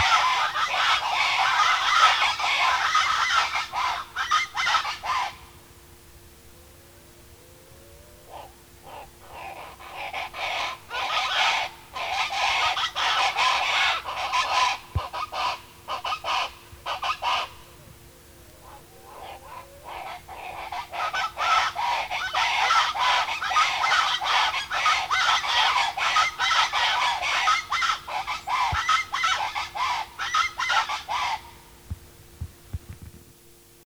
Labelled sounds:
Rufous-headed Chachalaca (Ortalis erythroptera)
- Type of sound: song